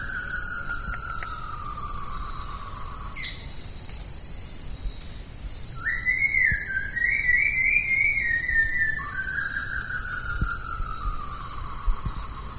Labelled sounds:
White-browed Shama (Copsychus luzoniensis)
- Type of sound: song
- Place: Mount Makiling, Luzon, Philippines
- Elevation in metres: 500
- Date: 2014-07-14 16:00
- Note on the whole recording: Singing from dense forest close to mudspring trail